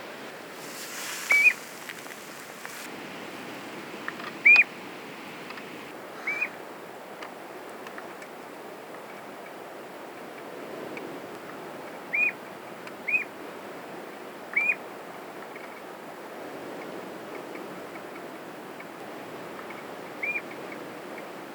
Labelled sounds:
Common Ringed Plover (Charadrius hiaticula)
- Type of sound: call